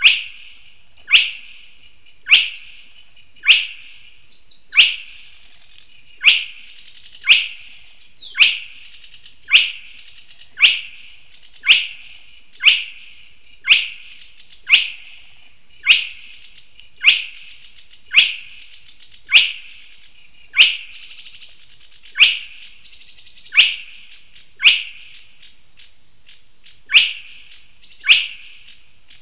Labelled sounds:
Spotted Crake (Porzana porzana)
- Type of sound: song